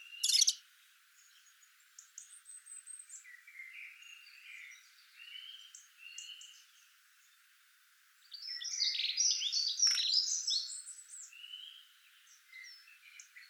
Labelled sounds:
Dunnock (Prunella modularis)
- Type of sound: song